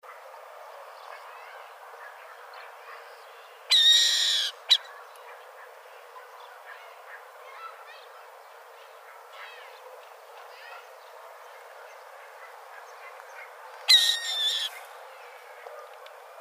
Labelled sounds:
Burrowing Owl (Athene cunicularia)
- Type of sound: song
- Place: Formosa, Formosa, Goiás, Brazil
- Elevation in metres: 900
- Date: 2014-10-20 17:44